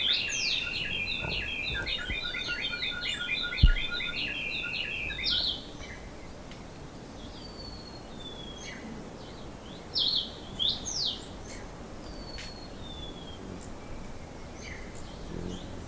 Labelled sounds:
Slaty Brushfinch (Atlapetes schistaceus)